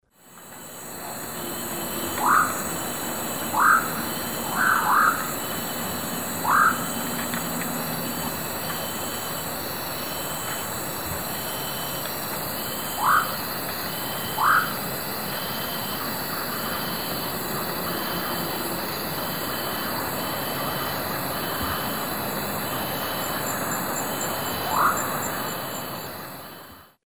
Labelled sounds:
Blackish Nightjar (Nyctipolus nigrescens)
- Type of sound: call
- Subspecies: nigrescens
- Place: San Martín: Morro de Calzada, ca. 15 km E of Rioja, Peru
- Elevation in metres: 900